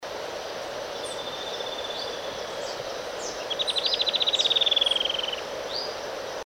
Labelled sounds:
Yellow-breasted Antwren (Herpsilochmus axillaris)
- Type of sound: song
- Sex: male
- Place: Pava Negra Nature Reserve - Florencia, Caquetá., Colombia
- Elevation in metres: 1400
- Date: 2021-12-30 14:00